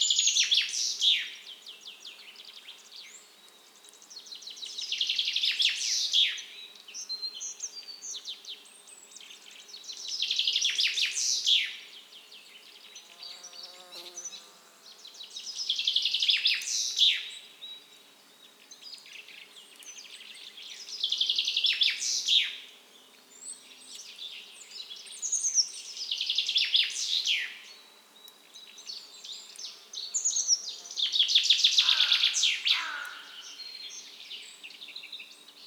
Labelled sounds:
Common Chaffinch (Fringilla coelebs)
- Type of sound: song